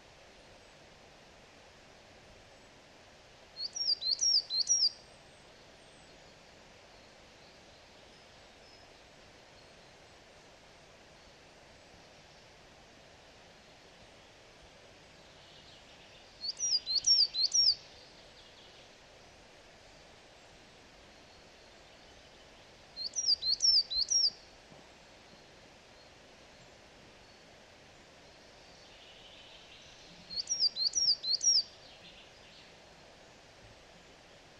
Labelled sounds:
Coal Tit (Periparus ater)
- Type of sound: song